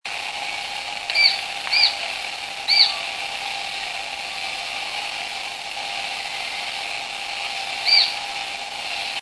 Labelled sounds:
Silvery-flanked Antwren (Myrmotherula luctuosa)
- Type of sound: call
- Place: Parque Dois Irmãos, Recife, Pernambuco, Brazil
- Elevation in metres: 50
- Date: 2004-02-08 10:00